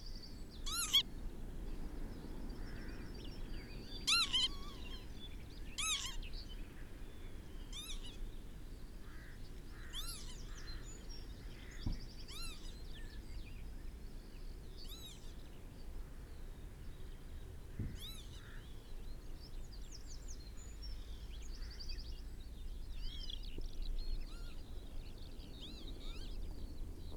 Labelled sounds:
Northern Lapwing (Vanellus vanellus)
- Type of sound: call